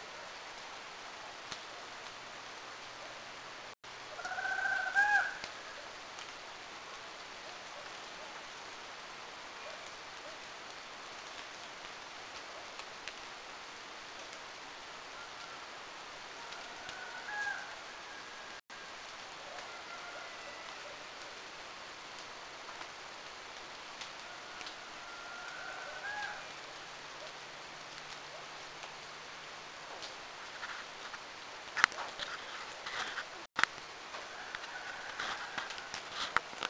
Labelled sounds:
Tropical Screech Owl (Megascops choliba)